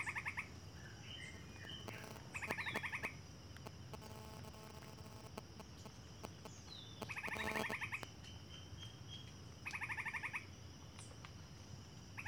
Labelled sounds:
White-crowned Tapaculo (Scytalopus atratus)
- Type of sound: song